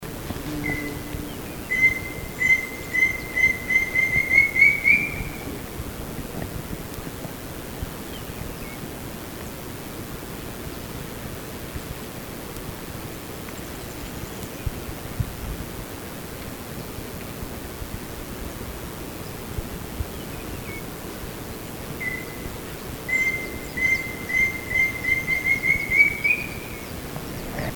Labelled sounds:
Chestnut-naped Antpitta (Grallaria nuchalis)
- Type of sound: song
- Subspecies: nuchalis
- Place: Napo: pass of Cord. de los Guacamayos, Ecuador
- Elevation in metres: 2300
- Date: 1991-09-05